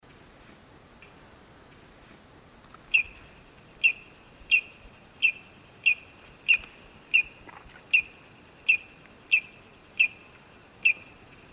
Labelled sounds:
Broad-billed Tody (Todus subulatus)
- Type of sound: song
- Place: Rabo de Gato, Independencia, Dominican Republic
- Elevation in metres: 400
- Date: 2018-02-22 11:00